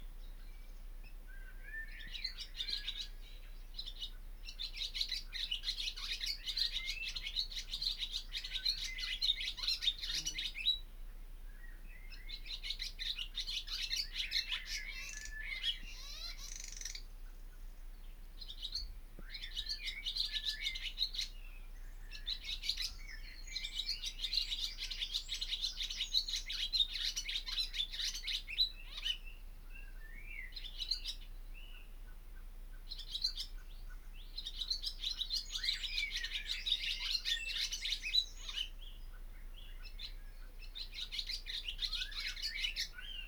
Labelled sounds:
Barn Swallow (Hirundo rustica)
- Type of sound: song
- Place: Ryedale District (near Helperthorpe), North Yorkshire, England, United Kingdom
- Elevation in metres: 80
- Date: 2017-06-14 03:50
- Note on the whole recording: Swallow song ... not filtered ... Olympus LS 14 integral mics